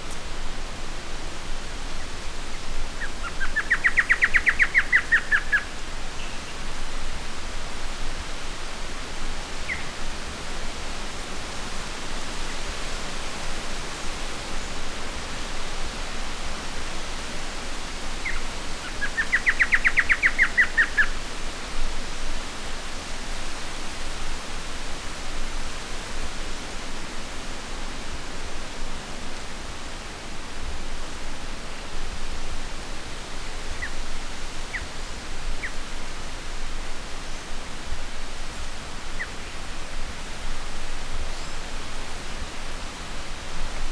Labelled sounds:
Large-billed Antwren (Herpsilochmus longirostris)